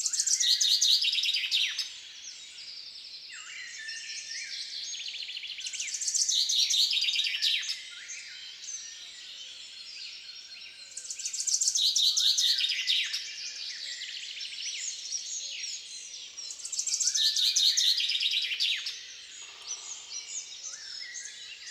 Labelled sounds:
Common Chaffinch (Fringilla coelebs)
- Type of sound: song